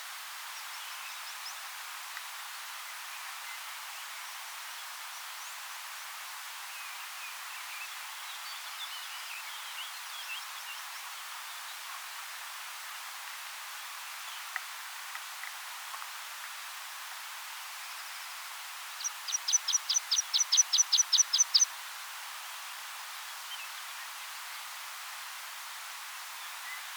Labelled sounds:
Meadow Pipit (Anthus pratensis)
- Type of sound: song